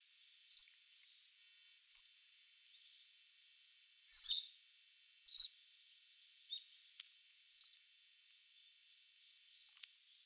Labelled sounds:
Ryukyu Minivet (Pericrocotus tegimae)
- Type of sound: call
- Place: Cross Island Track Yaeyama District, Okinawa, Japan
- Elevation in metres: 40
- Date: 2017-03-16 13:30